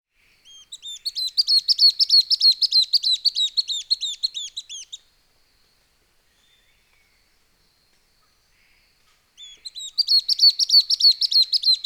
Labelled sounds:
Spot-backed Antbird (Hylophylax naevius)
- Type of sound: song
- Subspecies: ochraceus
- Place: Carajás, Aguas Claras area, Pará, Brazil
- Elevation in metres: 320
- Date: 2022-06-30 06:50